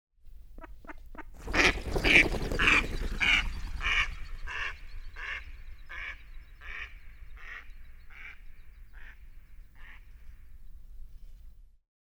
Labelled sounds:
Mallard (Anas platyrhynchos)
- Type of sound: call, flight call, wings
- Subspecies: platyrhynchos
- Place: Gmina Kampinos (near Kampinos), warszawski zachodni, mazowieckie, Poland
- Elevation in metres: 90
- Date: 2020-04-03 23:00